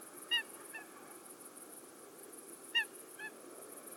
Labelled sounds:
Eurasian Coot (Fulica atra)
- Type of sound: flight call
- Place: Orp-Jauche, Brabant Wallon, Wallonie, Belgium
- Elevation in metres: 100
- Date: 2021-09-04 00:36